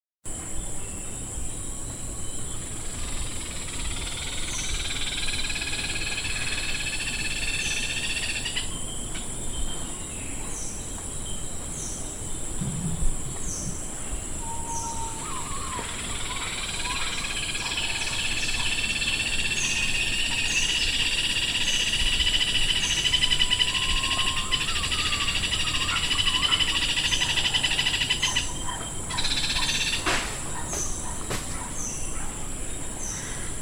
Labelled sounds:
Dohrn's Warbler (Sylvia dohrni)
- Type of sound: call
- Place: Santo Antonio, Principe, Sao Tome
- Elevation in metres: 110
- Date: 2013-04-26 16:30